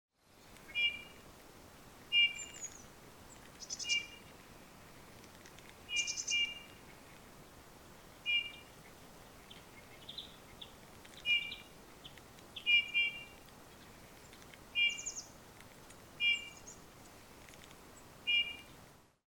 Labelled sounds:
Eurasian Bullfinch (Pyrrhula pyrrhula)
- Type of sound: call
- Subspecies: pyrrhula
- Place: Uppsala, Sweden
- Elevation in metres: 0
- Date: 2010-11-06
- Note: Trumpet call